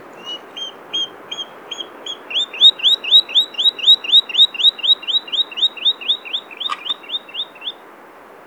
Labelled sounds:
Spotted Sandpiper (Actitis macularius)
- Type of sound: call
- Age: adult
- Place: Anchorage, North Slope, Alaska, United States
- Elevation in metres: 380
- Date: 2021-06-14 10:30